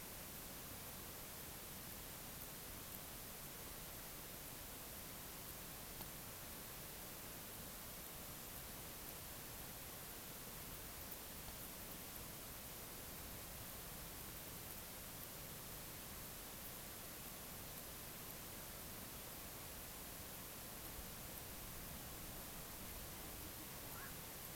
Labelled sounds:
Black-crowned Night Heron (Nycticorax nycticorax)
- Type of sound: nocturnal flight call